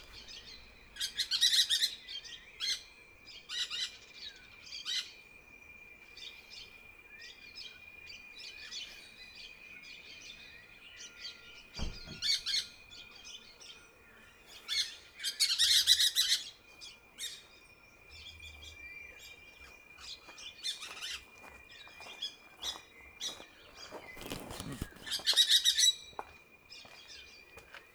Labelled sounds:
Grey-breasted Parakeet (Pyrrhura griseipectus)
- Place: Guaramiranga, Ceará, Brazil
- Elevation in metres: 850
- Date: 2021-01-09 14:30